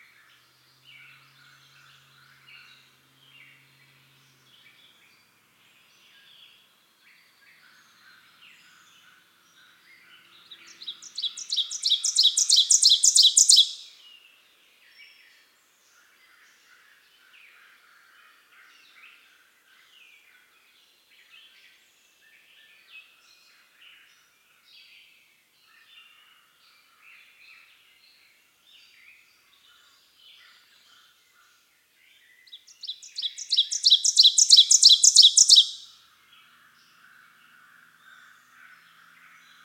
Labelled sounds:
Ovenbird (Seiurus aurocapilla)
- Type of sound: song